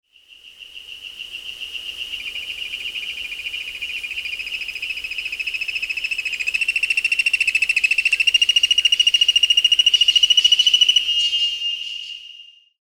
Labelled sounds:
Black-cheeked Gnateater (Conopophaga melanops)
- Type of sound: song
- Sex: male
- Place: Tijuca National Park, Rio de Janeiro, RJ, Brazil
- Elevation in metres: 600
- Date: 2020-09-04 10:14